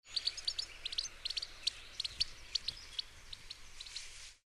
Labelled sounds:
European Goldfinch (Carduelis carduelis)
- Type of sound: call
- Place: Sharyn river hunting cabins, Kazakhstan
- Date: 2023-05-19 05:45